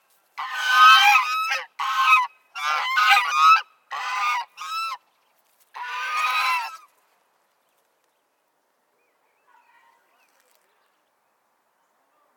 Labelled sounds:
Swan Goose (Anser cygnoides)
- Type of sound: alarm call